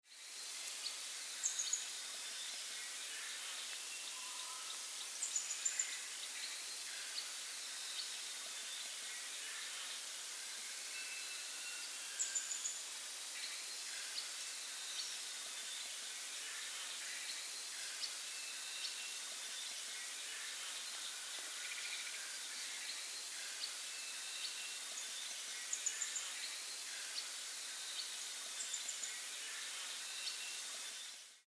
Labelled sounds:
Rufous-crowned Eremomela (Eremomela badiceps)
- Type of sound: call
- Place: Budongo Forest, Uganda
- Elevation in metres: 1100
- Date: 2015-03-13 08:33